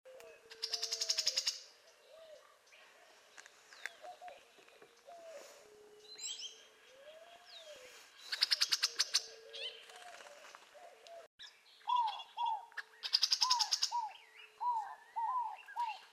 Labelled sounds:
Bronzed Cowbird (Molothrus aeneus)
- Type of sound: rattle
- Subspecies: loyei
- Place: Cañón Cieneguilla, Alamos, Sonora, MX, Mexico
- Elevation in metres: 400
- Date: 2018-05-14 06:23